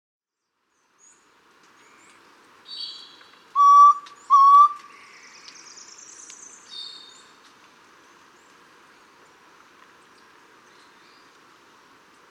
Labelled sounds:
White-throated Antpitta (Grallaria albigula)
- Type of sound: song
- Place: Calilegua NP, Jujuy, Argentina
- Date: 2013-10-19 17:00